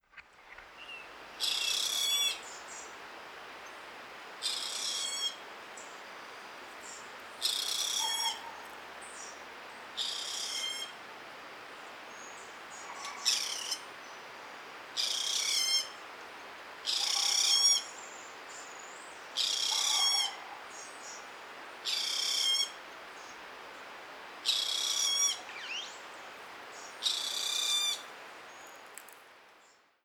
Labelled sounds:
Boat-billed Flycatcher (Megarynchus pitangua)
- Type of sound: call
- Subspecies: mexicanus
- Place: Rio Macho Lodge, Orosi, Costa Rica
- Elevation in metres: 1200
- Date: 2017-11-09 07:30